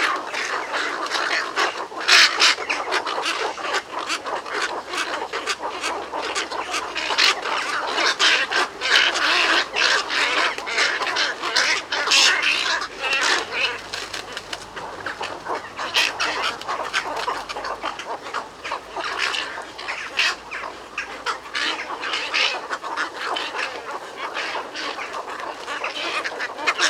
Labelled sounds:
Western Cattle Egret (Bubulcus ibis)